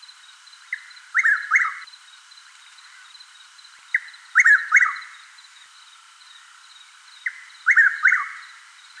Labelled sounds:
Chuck-will's-widow (Antrostomus carolinensis)
- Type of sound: call
- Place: Pipe Creek, Bandera, Texas, United States
- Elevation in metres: 380
- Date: 2012-05-09 22:58
- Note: This was a single bird calling from a shallow valley of Junipers on a warm summer night